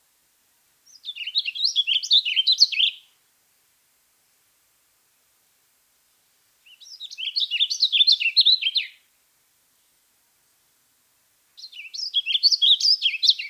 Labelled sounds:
Warbling Vireo (Vireo gilvus)